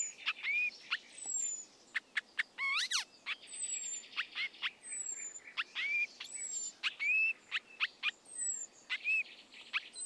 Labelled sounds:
Icterine Warbler (Hippolais icterina)
- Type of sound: song